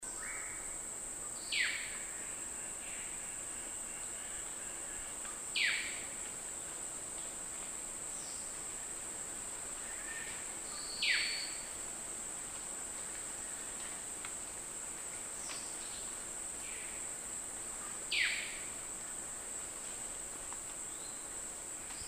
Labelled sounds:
Black-sided Robin (Poecilodryas hypoleuca)
- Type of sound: song
- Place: Elevala River, Western Province, Papua New Guinea
- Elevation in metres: 150
- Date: 2009-08-16 11:00